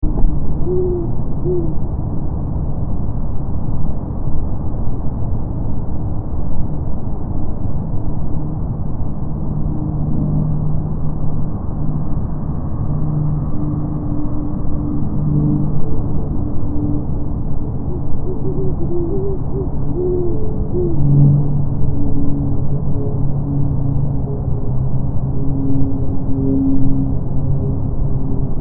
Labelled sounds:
Great Horned Owl (Bubo virginianus)
- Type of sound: song
- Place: Salem, Polk County, Oregon, United States
- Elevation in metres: 50
- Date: 2013-12-02 20:00